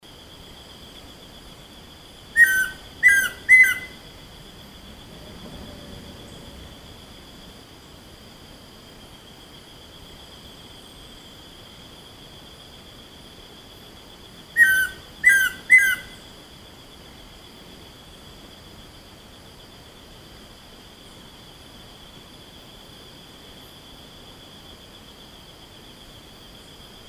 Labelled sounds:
White-bellied Antpitta (Grallaria hypoleuca)
- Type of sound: song
- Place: Reinita Cielo Azul ProAves Reserve, Santander, Colombia
- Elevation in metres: 1400
- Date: 2011-12-10 8:43